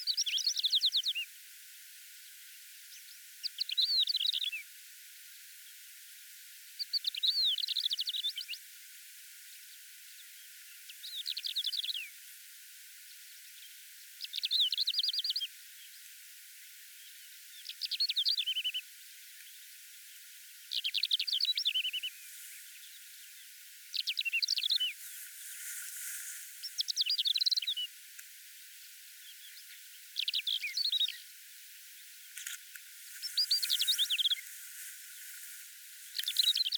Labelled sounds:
Greater Short-toed Lark (Calandrella brachydactyla)
- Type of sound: song